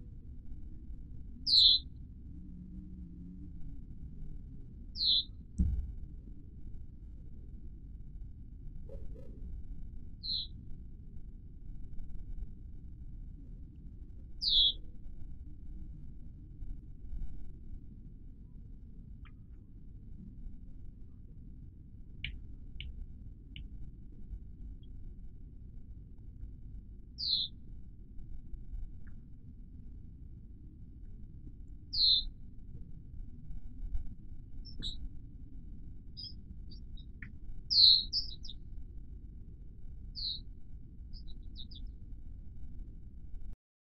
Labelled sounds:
Blue Whistling Thrush (Myophonus caeruleus)
- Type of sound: call